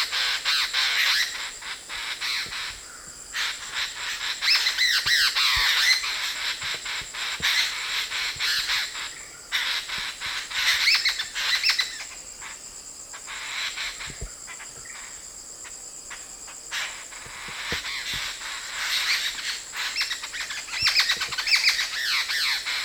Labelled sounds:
Jungle Babbler (Argya striata)
- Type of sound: call